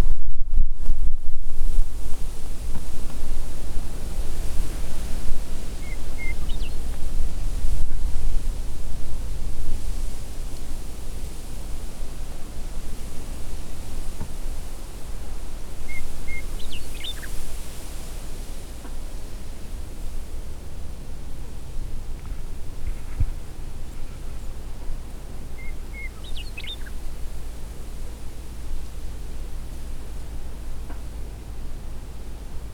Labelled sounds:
Western Meadowlark (Sturnella neglecta)
- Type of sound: song